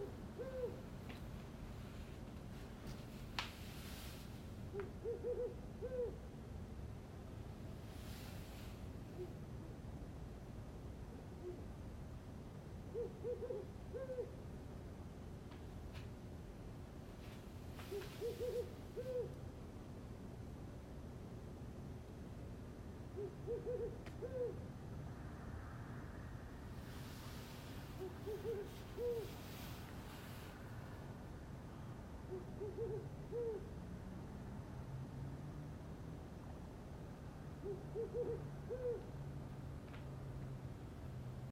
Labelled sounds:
Great Horned Owl (Bubo virginianus)
- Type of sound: repeated hoots